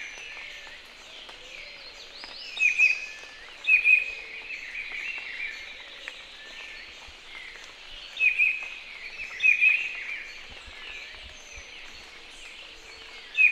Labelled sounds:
Red-crowned Ant Tanager (Habia rubica)
- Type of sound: song